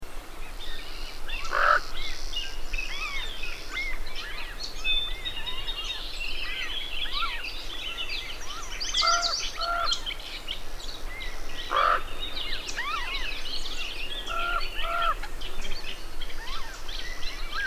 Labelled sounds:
Franklin's Gull (Leucophaeus pipixcan)
- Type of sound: call
- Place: 3 km south of Fishing Lake, SK, Canada
- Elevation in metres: 3
- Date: 2013-06-07 10:57
- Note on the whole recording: all birds in flight Recorded on a Marantz PMD661 recorder using a Sennheiser ME66 microphone